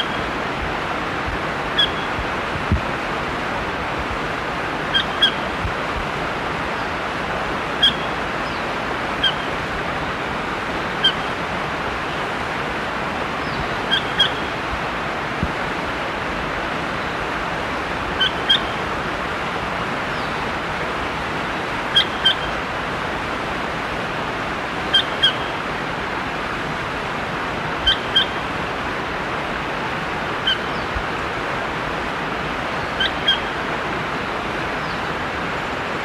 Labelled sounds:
Zimmer's Tapaculo (Scytalopus zimmeri)
- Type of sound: call